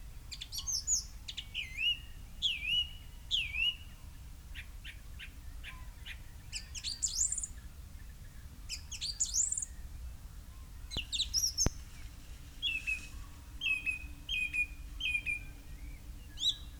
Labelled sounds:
Song Thrush (Turdus philomelos)
- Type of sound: song